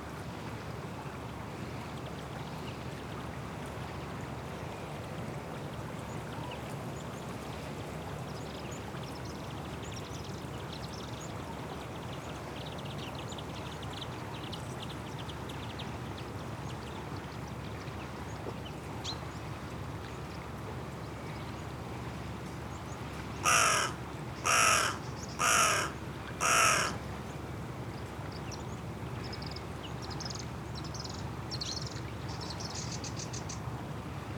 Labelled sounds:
Hooded Crow (Corvus cornix)
- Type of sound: flight call